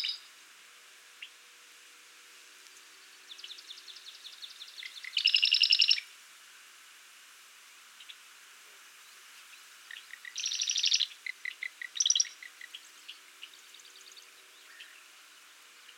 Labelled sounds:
Marsh Wren (Cistothorus palustris)
- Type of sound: song